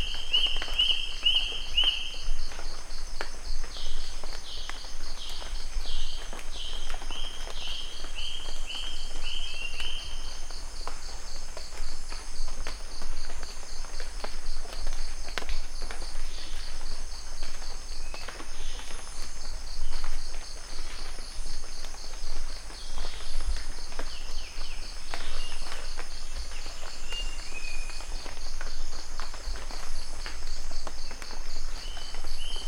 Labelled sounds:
Rusty-breasted Cuckoo (Cacomantis sepulcralis)
- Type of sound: song